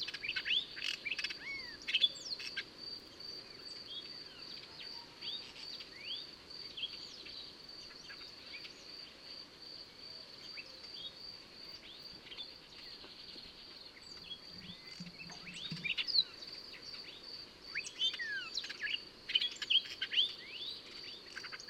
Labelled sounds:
Hooded Oriole (Icterus cucullatus)
- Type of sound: dawn song